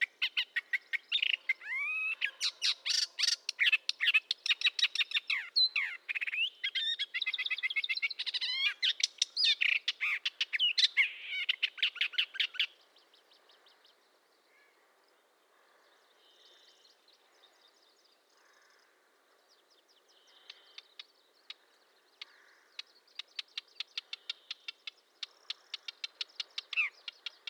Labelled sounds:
Thick-billed Warbler (Arundinax aedon)
- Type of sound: song